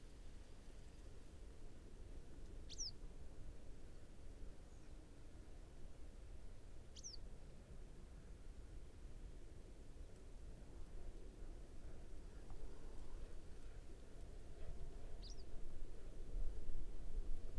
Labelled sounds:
Western Yellow Wagtail (Motacilla flava)
- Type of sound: call, flight call
- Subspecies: flavissima
- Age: adult
- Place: Ryedale District (near West Lutton), North Yorkshire, England, United Kingdom
- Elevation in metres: 110
- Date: 2020-07-29 06:21